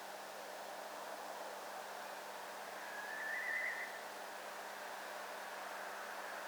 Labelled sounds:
Western Barn Owl (Tyto alba)
- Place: Aljarafe (near Sanlúcar la Mayor), Sevilla, Andalucía, Spain
- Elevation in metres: 140
- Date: 2024-03-11 04:20
- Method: in the hand